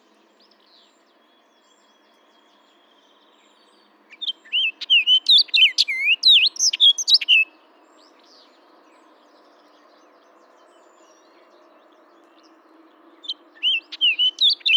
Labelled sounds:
Orchard Oriole (Icterus spurius)
- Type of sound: song